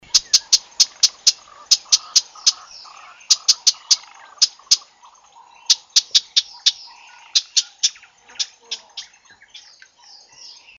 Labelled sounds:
Red-backed Shrike (Lanius collurio)
- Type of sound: call
- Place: Zambia South Luangwa National Park Home, Zambia
- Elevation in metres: 510
- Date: 2006-01-31 09:00